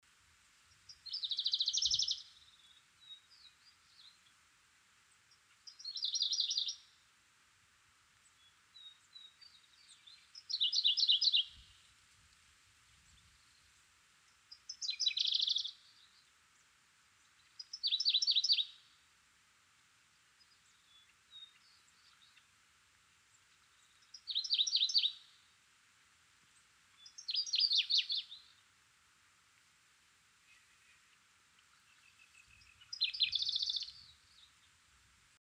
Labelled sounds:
Yellow-streaked Warbler (Phylloscopus armandii)
- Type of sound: song
- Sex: male
- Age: adult
- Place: Wuling Shan Nature Reserve, Hebei Province, China
- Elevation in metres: 1900
- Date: 2019-06-21 20:00